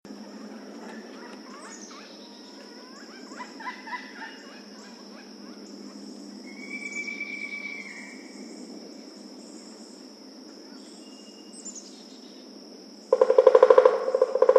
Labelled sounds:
Pileated Woodpecker (Dryocopus pileatus)
- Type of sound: call
- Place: Assawoman SWR, Delaware, United States
- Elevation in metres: 2
- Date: 2011-06-04
- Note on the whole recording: a family